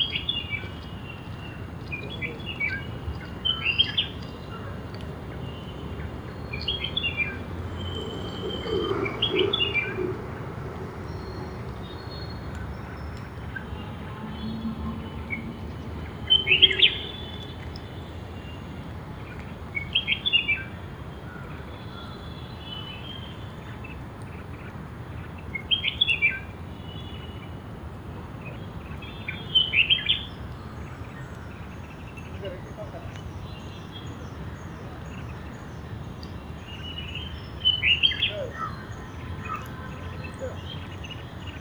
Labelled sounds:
Red-whiskered Bulbul (Pycnonotus jocosus)